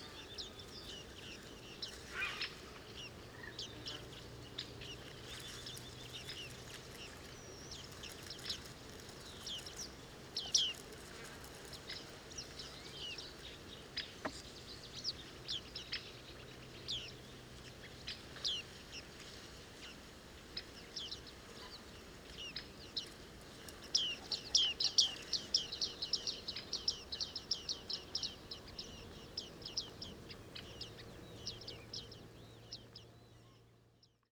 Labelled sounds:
Bearded Reedling (Panurus biarmicus)